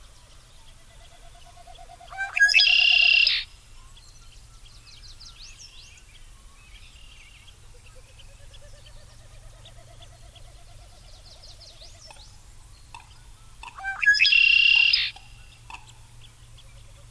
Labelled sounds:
Red-winged Blackbird (Agelaius phoeniceus)